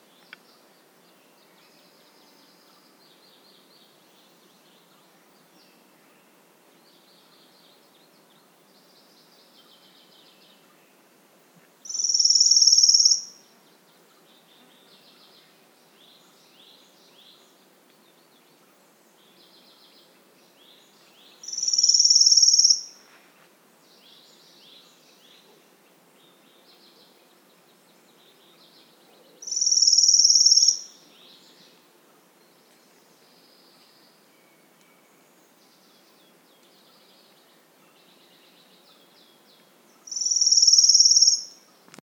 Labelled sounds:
Pale-legged Leaf Warbler (Phylloscopus tenellipes)
- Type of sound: song